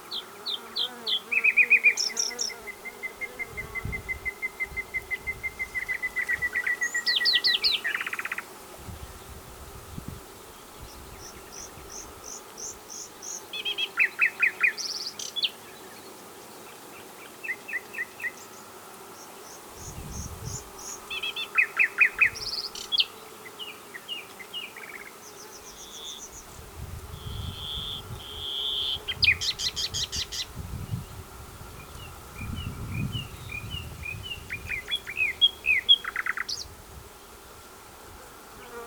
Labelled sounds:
Common Nightingale (Luscinia megarhynchos)
- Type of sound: song